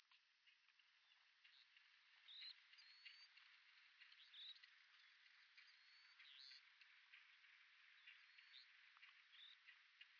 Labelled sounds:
Least Sandpiper (Calidris minutilla)
- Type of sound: flight call
- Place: Salt Creek (near Nickerson), Reno County, Kansas, United States
- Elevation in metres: 500
- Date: 2015-08-11 16:00
- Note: Calling flyover